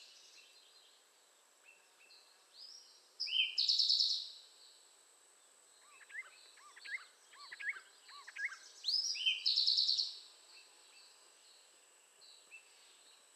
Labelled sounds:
Spotted Towhee (Pipilo maculatus)
- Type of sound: song